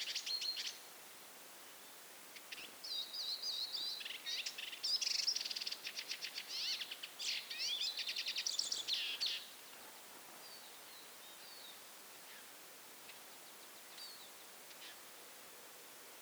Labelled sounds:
Eurasian Siskin (Spinus spinus)